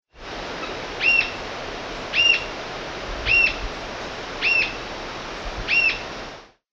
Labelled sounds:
Rufous-tailed Jacamar (Galbula ruficauda)
- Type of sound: Call
- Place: Ilha Paraíso, Jaguaripe, Bahia, Brazil
- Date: 2009-01-27 10:35